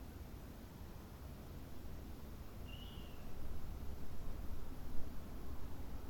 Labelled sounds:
Water Rail (Rallus aquaticus)
- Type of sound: call, nocturnal flight call
- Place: Region Hannover (near Uetze), Niedersachsen, Germany
- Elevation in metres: 60
- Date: 2021-04-16 02:50
- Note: Audio not modified. NocMiG recording